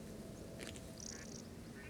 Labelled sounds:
Mistle Thrush (Turdus viscivorus)
- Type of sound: flight call
- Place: Wijk bij Duurstede, Wijk bij Duurstede, Utrecht, Netherlands
- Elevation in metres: 4
- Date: 2021-10-02 09:30
- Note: Flight call given during autumn migration. Olympus LS12 with 2 Primo EM 172 mics